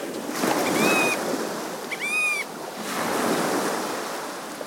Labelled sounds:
Variable Oystercatcher (Haematopus unicolor)
- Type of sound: alarm call
- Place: Tiritiri Matangi Island, New Zealand
- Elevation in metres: 60
- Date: 2018-11-28 10:30